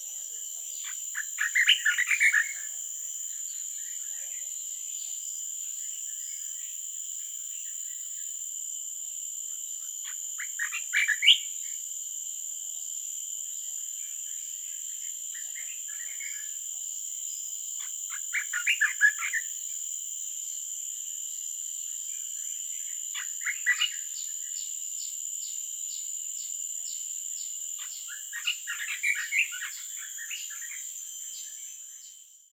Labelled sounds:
Olive-winged Bulbul (Pycnonotus plumosus)
- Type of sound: song